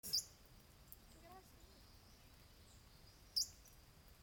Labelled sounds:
Yellow-lored Tody-Flycatcher (Todirostrum poliocephalum)
- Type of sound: alarm call
- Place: Florestal, Minas Gerais, Brazil
- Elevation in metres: 750
- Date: 2017-12-30 14:00
- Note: Bird calling from tree with nest